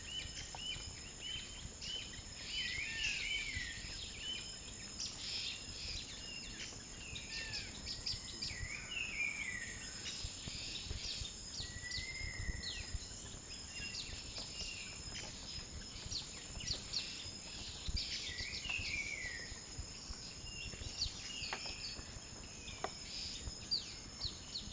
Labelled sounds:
Dot-winged Antwren (Microrhopias quixensis)